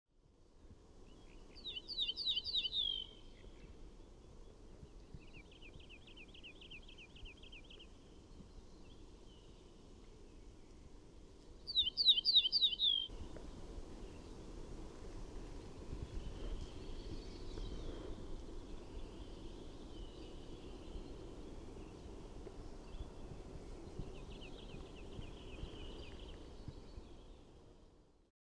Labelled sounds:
Ortolan Bunting (Emberiza hortulana)
- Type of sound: song
- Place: Boden Municipality, Norrbottens län, Sweden
- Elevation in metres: 30
- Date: 2019-05-26 06:10